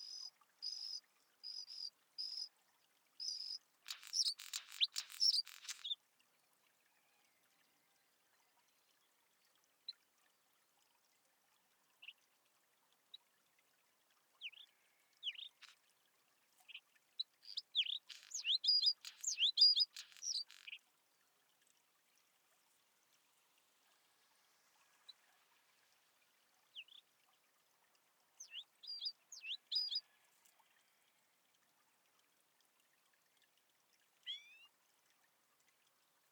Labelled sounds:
Bluethroat (Luscinia svecica)
- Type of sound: song